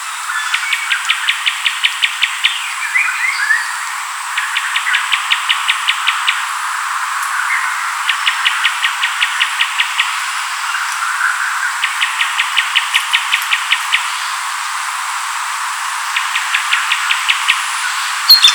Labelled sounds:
Green-backed Camaroptera (Camaroptera brachyura)
- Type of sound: song
- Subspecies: pileata
- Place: Jozani Forest NP, Kusini, Unguja South Region, Tanzania
- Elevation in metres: 20
- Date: 2021-01-09 09:30